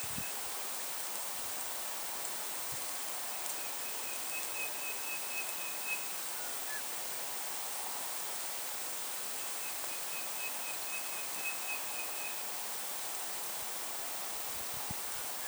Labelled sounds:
Chestnut Quail-thrush (Cinclosoma castanotum)
- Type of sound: song
- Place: Hattah - Kulkyne National Park (near Hattah), Mildura Rural City, Victoria, Australia
- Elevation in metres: 50
- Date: 2022-12-16 08:30